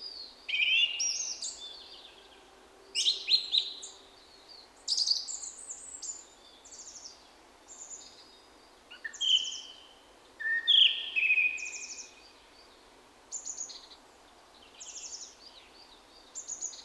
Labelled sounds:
Song Thrush (Turdus philomelos)
- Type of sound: song